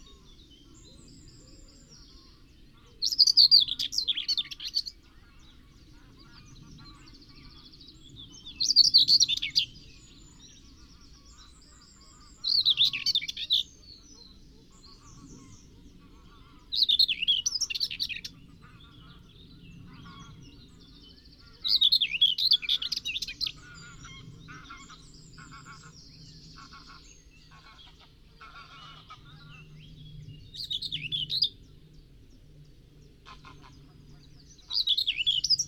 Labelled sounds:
Common Whitethroat (Curruca communis)
- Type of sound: song